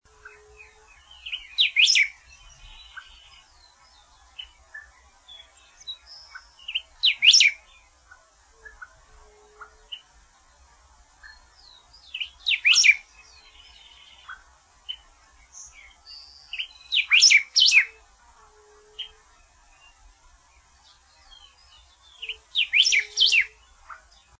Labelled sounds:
Golden-billed Saltator (Saltator aurantiirostris)
- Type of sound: song
- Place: Diamante, Entre Ríos, Argentina
- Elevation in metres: 10
- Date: 2005-11-12 11:00